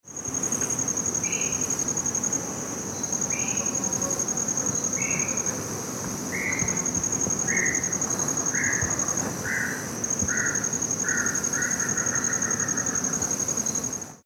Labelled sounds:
Tataupa Tinamou (Crypturellus tataupa)
- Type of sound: complete song
- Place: Argentina Jujuy: 1 km N PN Calilegua: Bananal, Argentina
- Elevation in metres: 600
- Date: 2000-02-21 15:30